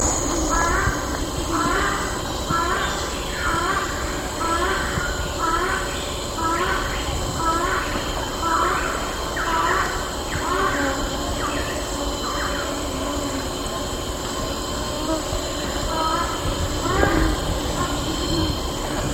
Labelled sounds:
Collared Brushturkey (Talegalla jobiensis)
- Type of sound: song
- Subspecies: jobiensis
- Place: Waropen Atas, Papua, Indonesia
- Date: 2007-05-01 07:35